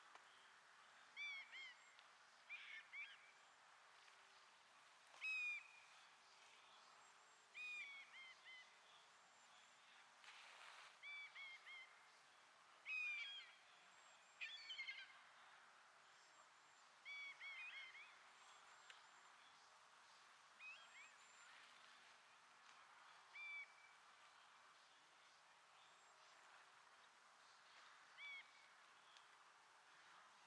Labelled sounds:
Willet (Tringa semipalmata)
- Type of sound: call
- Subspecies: inornata
- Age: juvenile
- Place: Boyd Lake State Park, Larimer County, Colorado, United States
- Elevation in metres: 1500
- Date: 2016-08-05 19:30
- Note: Migration stopover at Boyd Lake swim beach; flock of 5 birds